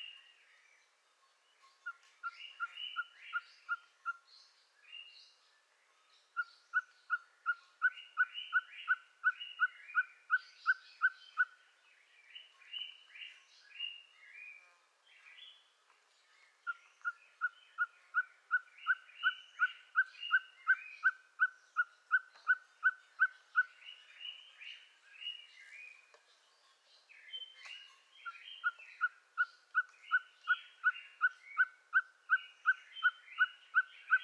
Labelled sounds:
Ferruginous Pygmy Owl (Glaucidium brasilianum)
- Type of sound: song